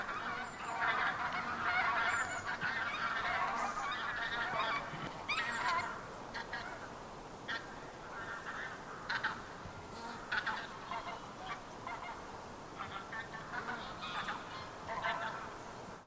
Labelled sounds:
Taiga Bean Goose (Anser fabalis)
- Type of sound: flight call
- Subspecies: fabalis
- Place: Osby, Hörby, Skåne län, Sweden
- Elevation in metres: 60
- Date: 2017-01-24 13:00
- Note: Small flock flying off. Visual confirmation about identity: all 'fabalis'